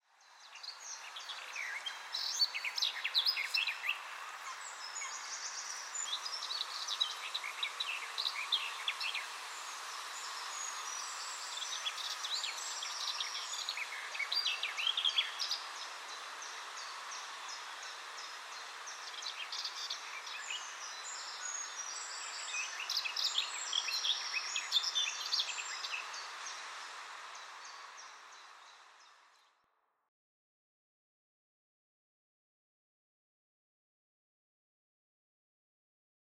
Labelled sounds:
Garden Warbler (Sylvia borin)
- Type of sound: song
- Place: Genneper Parken, Eindhoven, Noord-Brabant, Netherlands
- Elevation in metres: 20
- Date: 2020-07-06 10:53